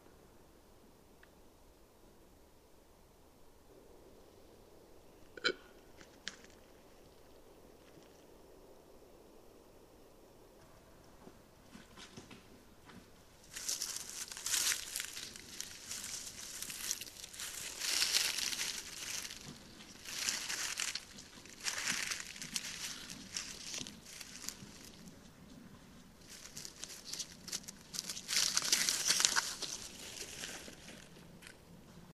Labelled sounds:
Western Capercaillie (Tetrao urogallus)
- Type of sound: Display